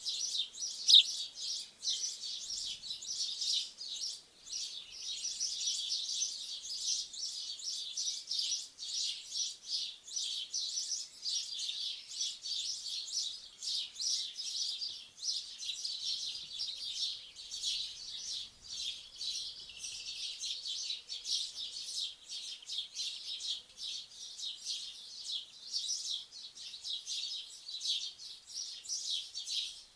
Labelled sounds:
House Sparrow (Passer domesticus)